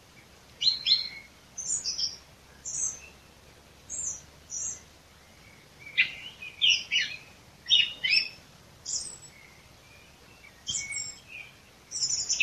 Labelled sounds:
Song Thrush (Turdus philomelos)